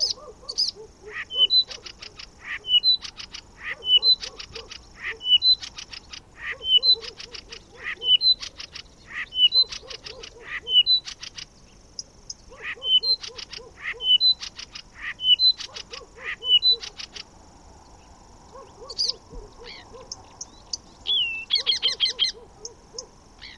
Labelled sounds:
Blyth's Reed Warbler (Acrocephalus dumetorum)
- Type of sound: song